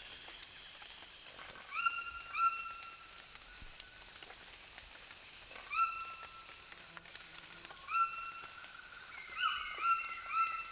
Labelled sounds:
White-throated Toucan (Ramphastos tucanus)
- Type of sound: song